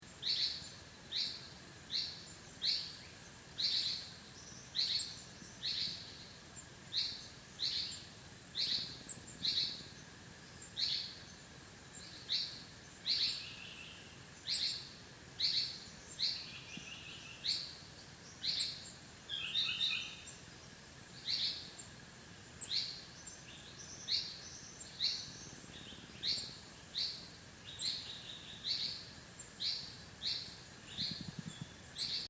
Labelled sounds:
Australian Logrunner (Orthonyx temminckii)
- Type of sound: call
- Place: Bellawongarah, NSW, Australia
- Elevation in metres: 420
- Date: 2011-12-20 19:20
- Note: Two birds, one calls occasionally in the background